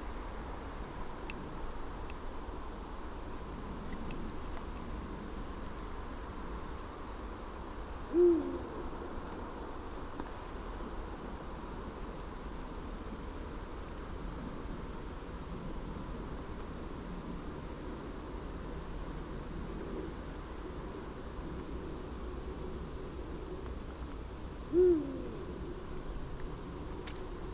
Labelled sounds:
Eurasian Eagle-Owl (Bubo bubo)
- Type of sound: song